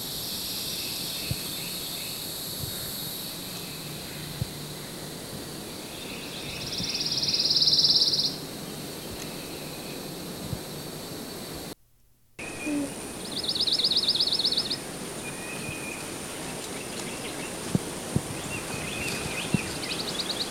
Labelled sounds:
Pine Warbler (Setophaga pinus)
- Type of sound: song